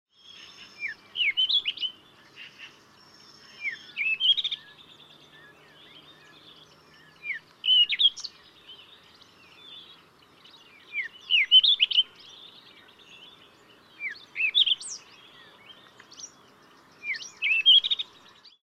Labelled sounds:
Cape Robin-Chat (Cossypha caffra)
- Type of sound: song
- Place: Paarl Mountain area, Paarl, Western Cape, South Africa
- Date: 2017-09-17 07:30